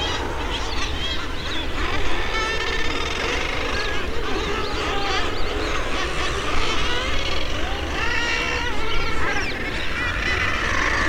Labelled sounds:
Common Murre (Uria aalge)
- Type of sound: call